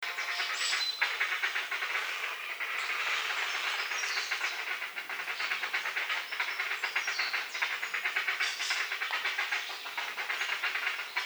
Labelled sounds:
Grey Heron (Ardea cinerea)
- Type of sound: begging call, call, flight call
- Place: Grünsink (near Hofstetten), Landsberg am Lech, Oberbayern, Bayern, Germany
- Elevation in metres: 650
- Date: 2015-06-21 19:35
- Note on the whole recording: Same scenario as in XC261369, one week later. While recording I stand in the midst of a circle of nests (probably four), the nests high above in the pines. The young herons have grown up and this crescendo is the climax of their voice forces